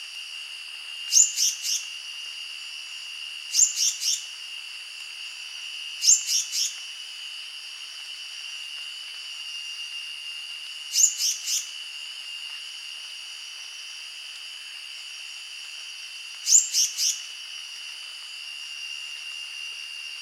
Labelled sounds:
Black-naped Monarch (Hypothymis azurea)